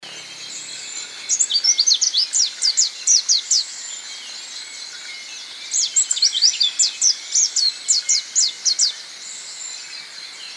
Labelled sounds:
Warbling White-eye (Zosterops japonicus)
- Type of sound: dawn song
- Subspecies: vulcani
- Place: New Bataan, Compostela Valley, Davao Region, Philippines
- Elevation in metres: 1100
- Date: 2020-02-14 05:40